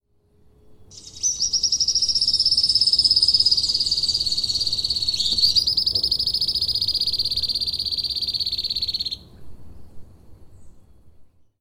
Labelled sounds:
Grey Elaenia (Myiopagis caniceps)
- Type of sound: alarm call
- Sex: female, male
- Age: adult
- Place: Goiânia, Goiânia, Goiás, Brazil
- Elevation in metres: 750
- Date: 2022-05-13 07:00